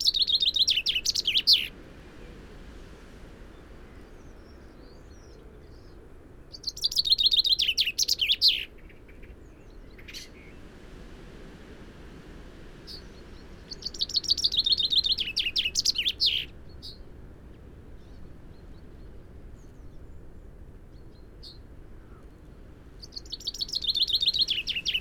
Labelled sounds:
Common Chaffinch (Fringilla coelebs)
- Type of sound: song